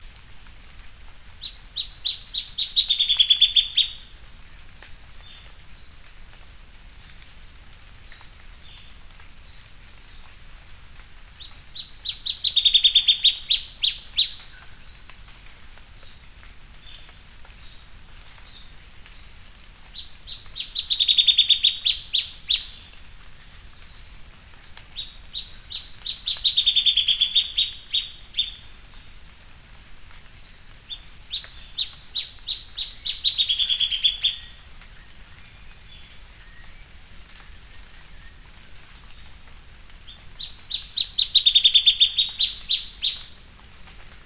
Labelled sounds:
Lesser Woodcreeper (Xiphorhynchus fuscus)
- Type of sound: song
- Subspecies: fuscus
- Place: Ubatuba - Folha Seca road, Sao Paulo, Brazil
- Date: 2004-07-23 06:45
- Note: ID certainty 100%. (Archiv. tape 322 side B track 35 seq. A)